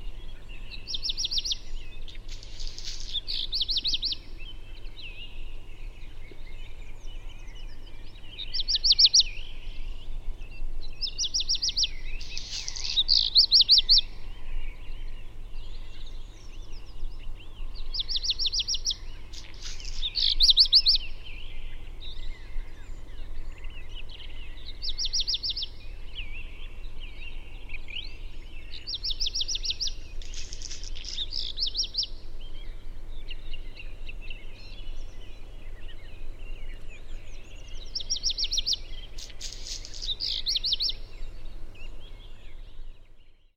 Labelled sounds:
Black Redstart (Phoenicurus ochruros)
- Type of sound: song